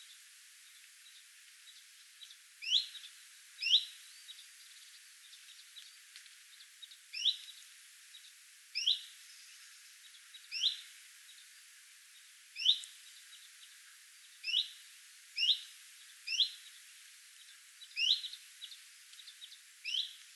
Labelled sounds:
Common Chiffchaff (Phylloscopus collybita)
- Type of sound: call